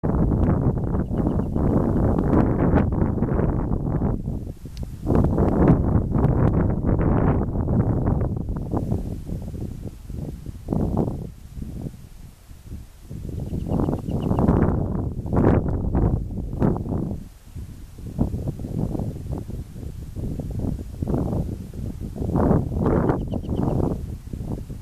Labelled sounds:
Montagu's Harrier (Circus pygargus)
- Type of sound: flight call
- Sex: female
- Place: Villarejo, La Rioja, Spain
- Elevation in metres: 850
- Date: 2020-07-01 19:35